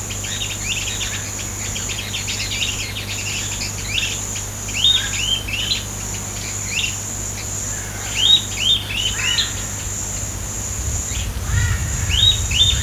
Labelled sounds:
Yungas Tyrannulet (Phyllomyias weedeni)
- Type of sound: song